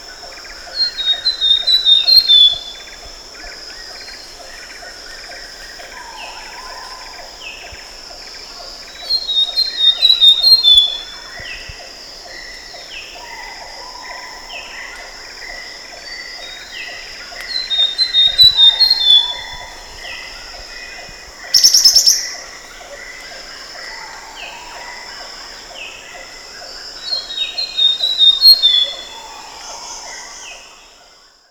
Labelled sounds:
Brown Fulvetta (Alcippe brunneicauda)
- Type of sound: song
- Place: Danum Valley Field Centre, Danum Valley, Sabah, Borneo, Malaysia
- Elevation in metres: 160
- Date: 2010-07-24 11:00